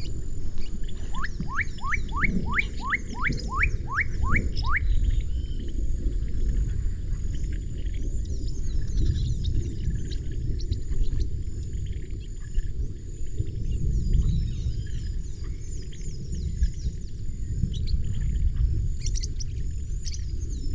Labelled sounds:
Black-capped Donacobius (Donacobius atricapilla)